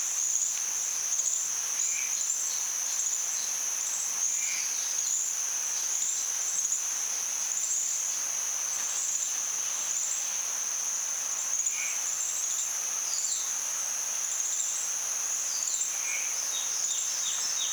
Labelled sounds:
Dark Batis (Batis crypta)
- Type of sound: song